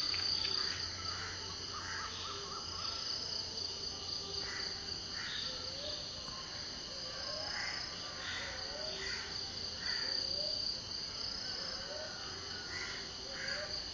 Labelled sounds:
Brown Hawk-Owl (Ninox scutulata)
- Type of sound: call